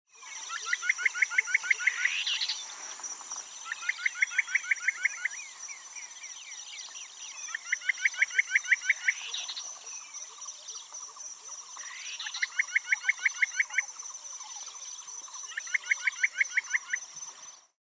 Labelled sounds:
Black-breasted Parrotbill (Paradoxornis flavirostris)